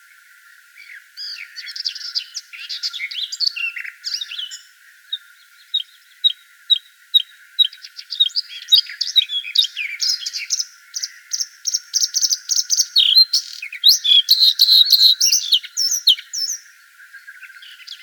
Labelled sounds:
Bluethroat (Luscinia svecica)
- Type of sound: song